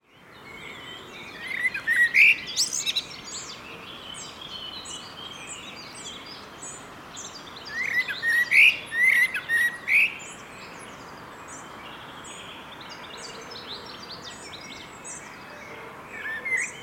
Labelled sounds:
Common Blackbird (Turdus merula)
- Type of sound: song
- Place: South Park (near Głogów), Dolnośląskie Voivodeship, Poland
- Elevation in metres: 110
- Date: 2022-05-03 07:45